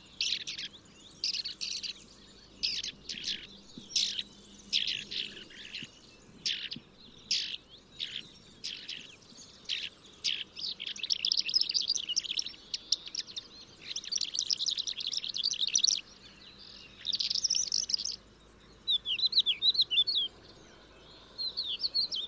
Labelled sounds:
Mediterranean Short-toed Lark (Alaudala rufescens)
- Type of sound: song